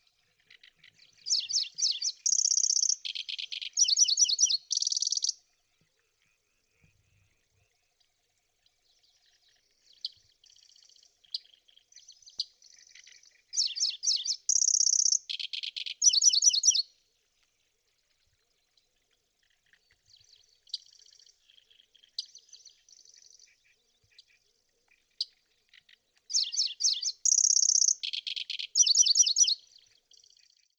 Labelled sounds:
Pallas's Grasshopper Warbler (Helopsaltes certhiola)
- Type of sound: song